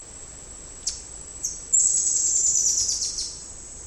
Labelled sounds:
Rufous-tailed Hummingbird (Amazilia tzacatl)
- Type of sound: song
- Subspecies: handleyi
- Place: Isla Escudo de Veraguas, Panama
- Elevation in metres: 2
- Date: 2011-10-05 17:20